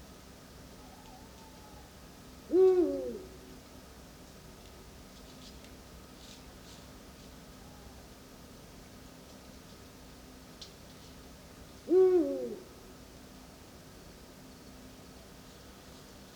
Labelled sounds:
Eurasian Eagle-Owl (Bubo bubo)
- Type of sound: song